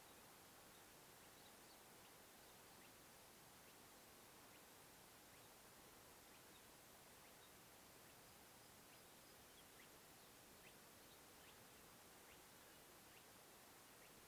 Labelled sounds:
Spotted Crake (Porzana porzana)
- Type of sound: song